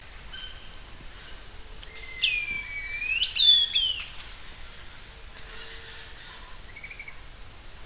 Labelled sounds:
Flammulated Flycatcher (Ramphotrigon flammulatum)
- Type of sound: song
- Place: Barranca el Choncho, Jalisco, Mexico
- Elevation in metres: 200
- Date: 2002-03-29 09:00
- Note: ID certainty 100%. (Archiv. tape 143 side B track 34 seq. A)